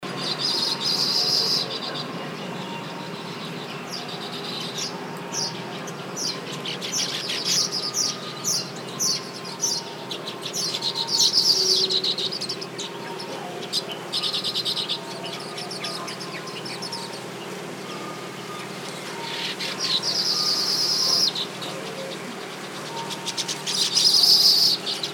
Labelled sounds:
Baya Weaver (Ploceus philippinus)
- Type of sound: song
- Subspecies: angelorum
- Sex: male
- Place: Chhrieave, nr Siem Reap, Cambodia
- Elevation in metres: 10
- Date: 2013-03-13 16:30
- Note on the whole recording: Displaying at a nest high in the canopy of tall trees around rural houses [subspecies Id could be incorrect?]